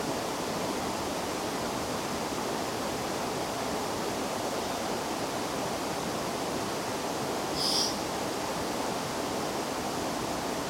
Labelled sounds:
Blue Whistling Thrush (Myophonus caeruleus)
- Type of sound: call